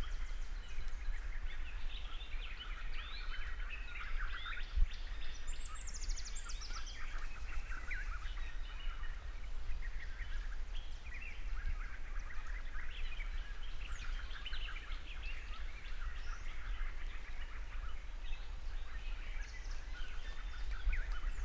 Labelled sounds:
Gabon Woodpecker (Dendropicos gabonensis)